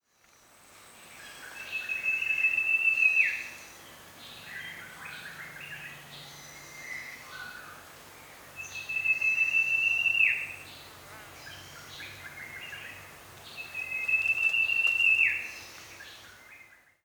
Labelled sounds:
Common Iora (Aegithina tiphia)
- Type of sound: song
- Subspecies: horizoptera
- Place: Khlong Suan, Khlong Saeng Wildlife Sanctuary, Suratthani Province, Thailand
- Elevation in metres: 110
- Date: 2016-02-08 07:15